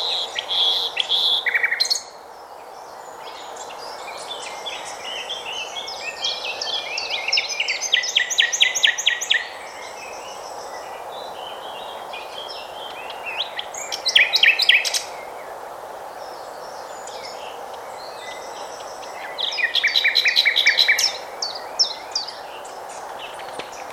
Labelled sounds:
Common Nightingale (Luscinia megarhynchos)